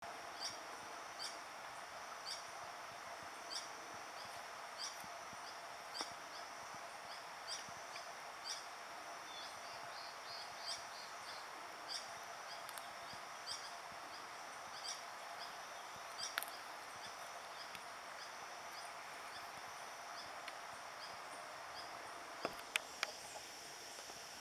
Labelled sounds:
Green Hermit (Phaethornis guy)
- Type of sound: call
- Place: Hotel Tinamú Birding Nature Reserve, Colombia
- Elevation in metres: 1000
- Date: 2014-10-16 10:30